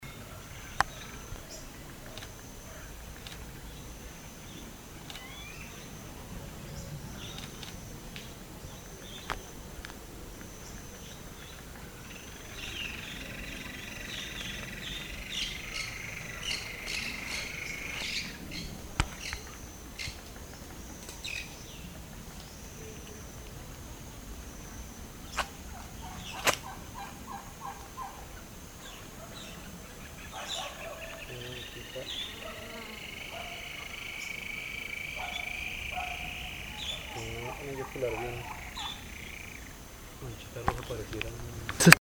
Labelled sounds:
White-eared Jacamar (Galbalcyrhynchus leucotis)
- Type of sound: song
- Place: San Jose de Guaviare - Departamento del Guaviare, Colombia
- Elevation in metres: 50
- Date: 2012-06-24 06:59